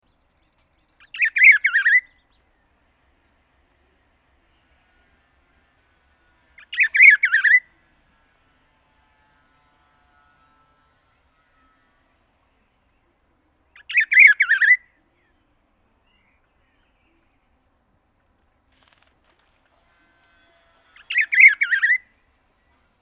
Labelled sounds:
Rufous-browed Peppershrike (Cyclarhis gujanensis)
- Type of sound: song
- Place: Pousada Penhasco, Chapada dos Guimarães, Mato Grosso, Brazil
- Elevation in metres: 800
- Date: 2012-10-04 15:50
- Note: natural voclizations; song from a bird at the edge of short, dry forest